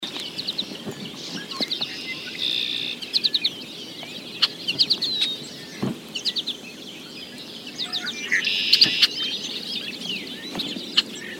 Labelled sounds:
Red-winged Blackbird (Agelaius phoeniceus)
- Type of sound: call, song
- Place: Caroline (near Brooktondale), Tompkins County, New York, United States
- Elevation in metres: 380
- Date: 2018-06-24 06:00